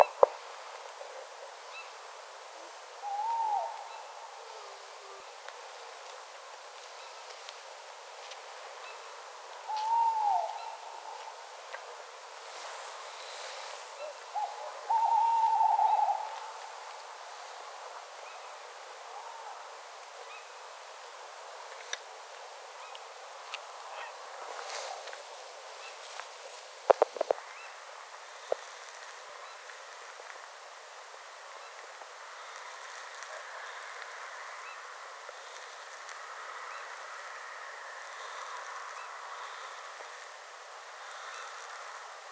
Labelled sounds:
Tawny Owl (Strix aluco)
- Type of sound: song
- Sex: male
- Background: Grey Heron (Ardea cinerea)
- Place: Arrondissement de Tournai-Mouscron (near Comines-Warneton), Hainaut, Wallonia, Belgium
- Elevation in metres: 30
- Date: 2023-03-25 21:00
- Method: in the hand
- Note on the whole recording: Avec AUDACITY j'ai fait Filtre passe haut 500 hZ et réduction du bruit + ôté nombre d'artefacts